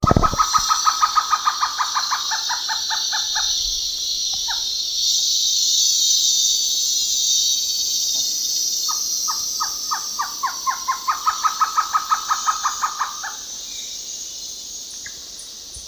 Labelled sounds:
Baird's Trogon (Trogon bairdii)
- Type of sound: song
- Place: shady lane, osa peninsula, Costa Rica
- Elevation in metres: 50
- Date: 2016-08-20 07:00
- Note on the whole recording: made an attempt to filter out insect noise